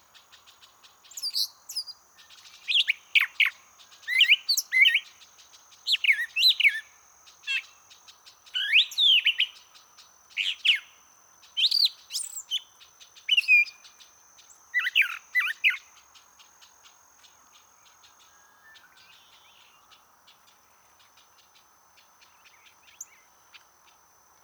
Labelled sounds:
Brown Thrasher (Toxostoma rufum)
- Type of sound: song